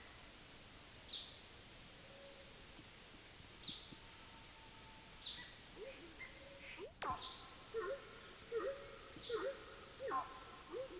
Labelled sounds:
Horned Screamer (Anhima cornuta)
- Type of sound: song